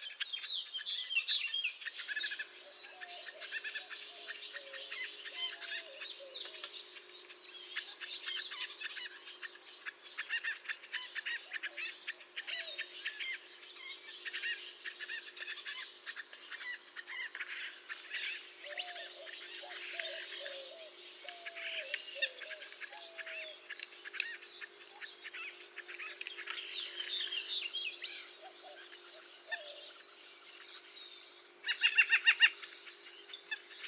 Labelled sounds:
White-breasted Nuthatch (Sitta carolinensis)